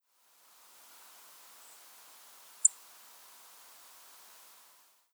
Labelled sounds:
Song Thrush (Turdus philomelos)
- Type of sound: nocturnal flight call
- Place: Tartu, Tartu City, Tartu maakond, Estonia
- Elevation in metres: 70
- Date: 2022-04-12 01:30